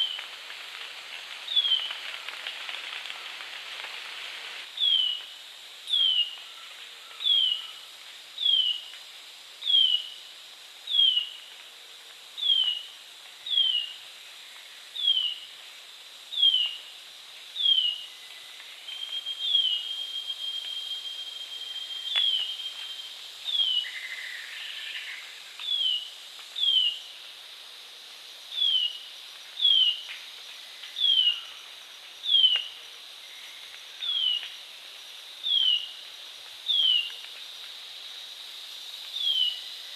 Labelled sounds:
Alagoas Antwren (Myrmotherula snowi)
- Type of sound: song